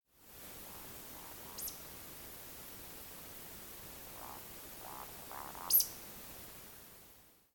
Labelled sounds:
Eurasian Woodcock (Scolopax rusticola)
- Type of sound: flight call
- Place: Laavu, Rusko, Southwest Finland, Finland
- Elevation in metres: 80
- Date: 2020-04-09 05:06